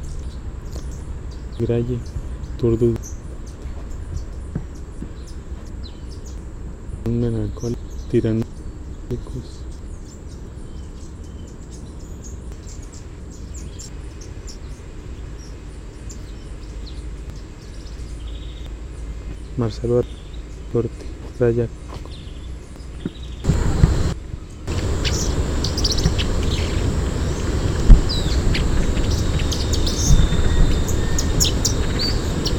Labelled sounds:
Scaly-breasted Hummingbird (Phaeochroa cuvierii)
- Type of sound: song